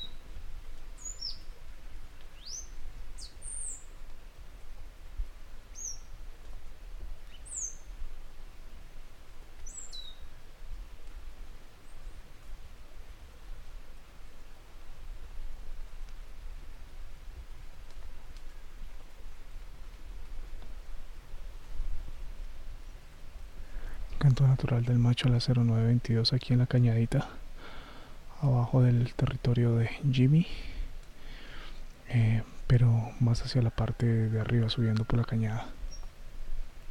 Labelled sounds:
Grey-browed Brushfinch (Arremon assimilis)
- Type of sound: song